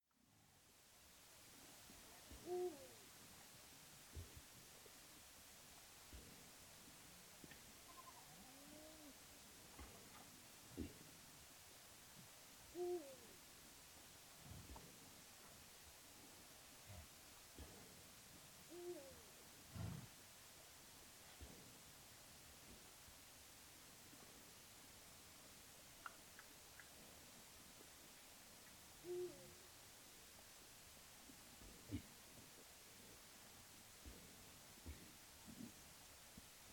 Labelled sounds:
Eurasian Eagle-Owl (Bubo bubo)
- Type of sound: flight call, song
- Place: Myangad, Khovd, Mongolia
- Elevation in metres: 1700
- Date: 2018-09-23 20:00